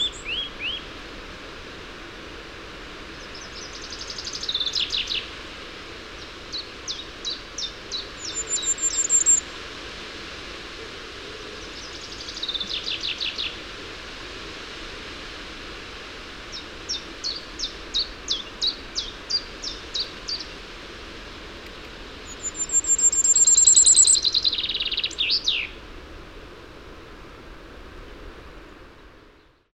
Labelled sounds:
Common Firecrest (Regulus ignicapilla)
- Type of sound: song